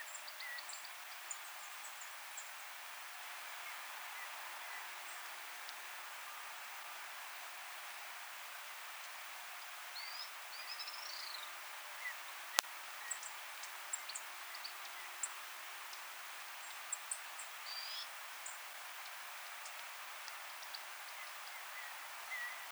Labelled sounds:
White-banded Tyrannulet (Mecocerculus stictopterus)
- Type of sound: call